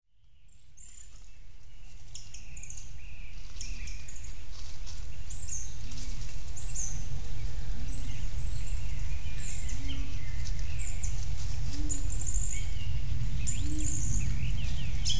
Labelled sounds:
Long-eared Owl (Asio otus)
- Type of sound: song
- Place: Larrau, Pyrénées-Atlantiques, Nouvelle-Aquitaine, France
- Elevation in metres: 950
- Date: 2017-03-27 20:00